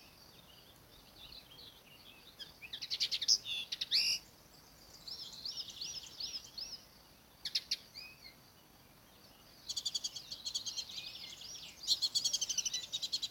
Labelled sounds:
Common Linnet (Linaria cannabina)
- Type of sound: song